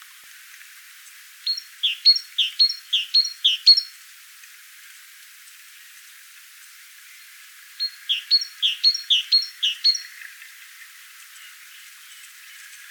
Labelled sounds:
Great Tit (Parus major)
- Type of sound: song
- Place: Momas, Pyrénées-Atlantiques, Nouvelle-Aquitaine, France
- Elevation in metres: 150
- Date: 2023-03-06 16:30